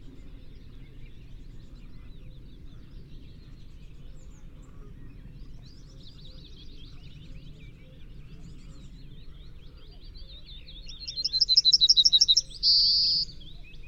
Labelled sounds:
Yellowhammer (Emberiza citrinella)